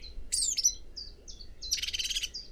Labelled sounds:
European Crested Tit (Lophophanes cristatus)
- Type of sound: call
- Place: Montclar, Alpes-de-Haute-Provence, Provence-Alpes-Côte d'Azur, France
- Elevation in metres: 1300
- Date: 2019-06-16 14:30